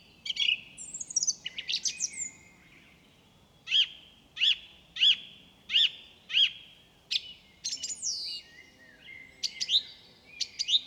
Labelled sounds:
Song Thrush (Turdus philomelos)
- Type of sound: song